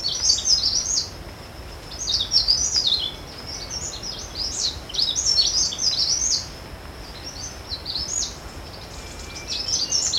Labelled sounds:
Makira Leaf Warbler (Phylloscopus makirensis)
- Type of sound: song